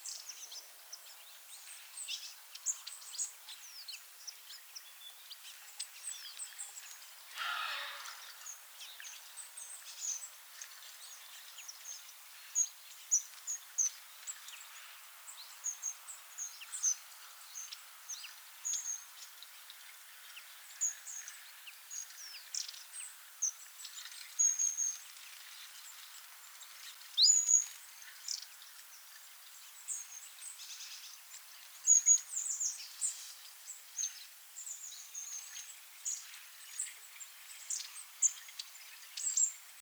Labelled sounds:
Long-tailed Tit (Aegithalos caudatus)